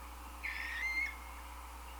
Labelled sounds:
American Barn Owl (Tyto furcata)
- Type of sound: flight call
- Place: 1113 Wilcox Ct, Frederick, MD, United States
- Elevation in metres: 120
- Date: 2019-04-19 04:30